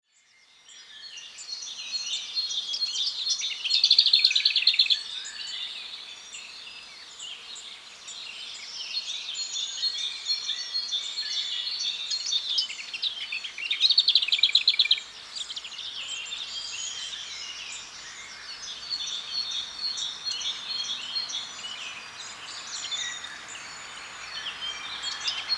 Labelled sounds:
Lesser Whitethroat (Curruca curruca)
- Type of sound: song
- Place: Naturpark Stromberg-Heuchelberg, Baden-Württemberg, Germany
- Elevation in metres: 300
- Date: 2015-04-27